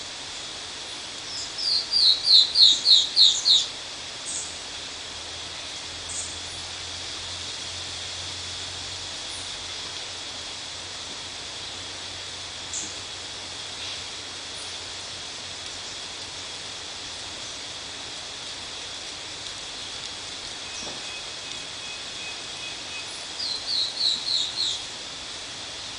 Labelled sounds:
Star-throated Antwren (Rhopias gularis)
- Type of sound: song
- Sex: male
- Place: Vidal Ramos, Santa Catarina, Brazil
- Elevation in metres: 500
- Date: 2011-10-20 07:03